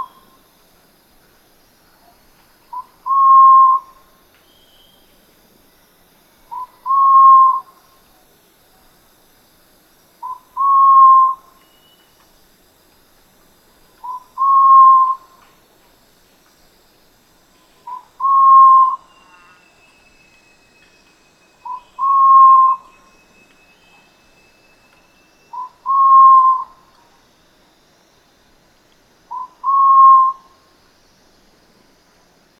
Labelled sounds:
Sapphire Quail-Dove (Geotrygon saphirina)
- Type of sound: song